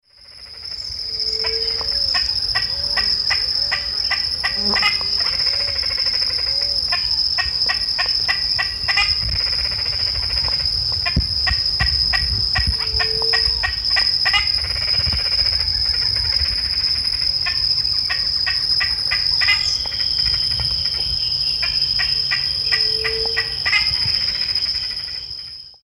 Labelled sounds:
Henna-capped Foliage-gleaner (Clibanornis rectirostris)
- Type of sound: call
- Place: Pirapora, MG, Brazil
- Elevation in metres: 400
- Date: 2002-02-10 09:00